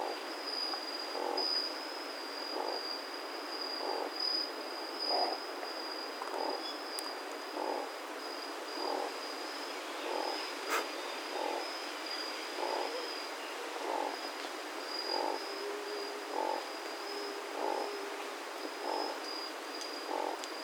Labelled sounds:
Seychelles Scops Owl (Otus insularis)
- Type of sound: song